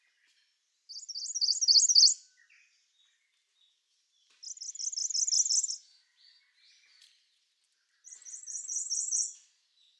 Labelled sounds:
Ijima's Leaf Warbler (Phylloscopus ijimae)
- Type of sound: song
- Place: Miyakejima--Tairo-ike, Japan
- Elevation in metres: 20
- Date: 2009-06-09 08:30
- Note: Two song types in a short recording. Evergreen broadleaf woodland with moderate understorey. Normalised, 7dB NR, 12dB HP 2.5kHz